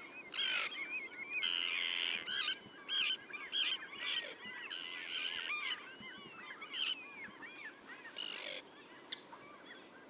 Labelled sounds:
Common Tern (Sterna hirundo)